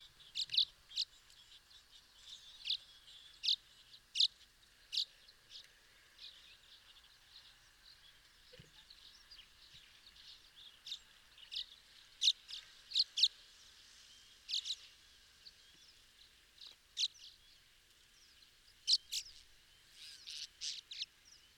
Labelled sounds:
Mangrove Swallow (Tachycineta albilinea)
- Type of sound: flight call
- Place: Topolobampo, Ahome, Sinaloa, Mexico
- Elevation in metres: 0
- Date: 2020-03-04 12:00